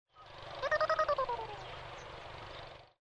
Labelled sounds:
Mourning Collared Dove (Streptopelia decipiens)